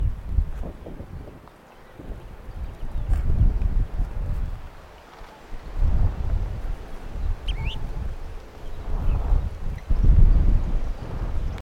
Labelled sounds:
St. Helena Plover (Charadrius sanctaehelenae)
- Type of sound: call
- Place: Longwood, Longwood, Saint Helena, United Kingdom
- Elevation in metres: 480
- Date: 2016-04-17 10:00